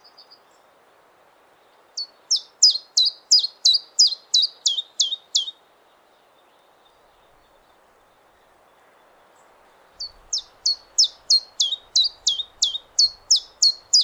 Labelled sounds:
Common Chiffchaff (Phylloscopus collybita)
- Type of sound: song